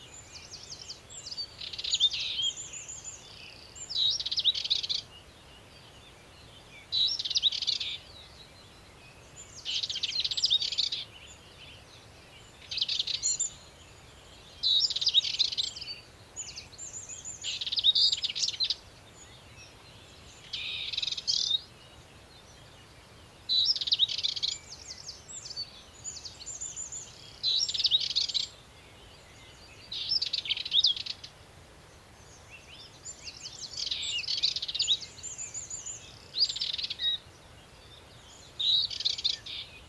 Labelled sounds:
Dartford Warbler (Curruca undata)
- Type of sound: song
- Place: Santa Marinha, Ribeira de Pena, Vila Real, Portugal
- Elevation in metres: 420
- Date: 2019-06-25 06:30